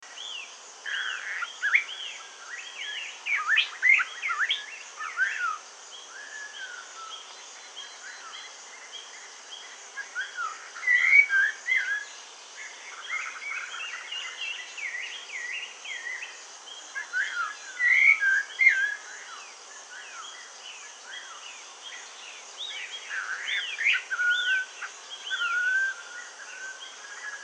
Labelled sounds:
Red-capped Robin-Chat (Cossypha natalensis)
- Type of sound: song
- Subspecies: intensa
- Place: Mokwazi Forest, nr Chibaka, Nkhata Bay, Northern Region, Malawi
- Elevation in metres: 600
- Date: 2015-12-03 07:20